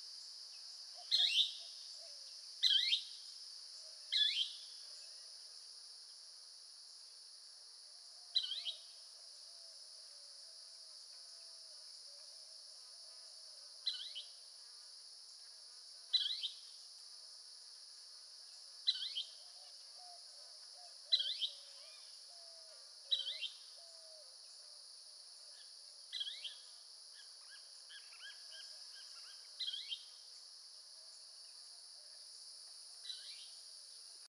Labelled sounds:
Thick-billed Kingbird (Tyrannus crassirostris)
- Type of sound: call